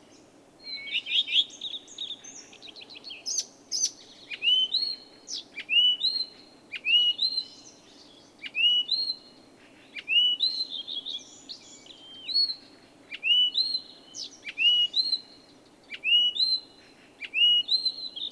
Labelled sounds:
Blyth's Reed Warbler (Acrocephalus dumetorum)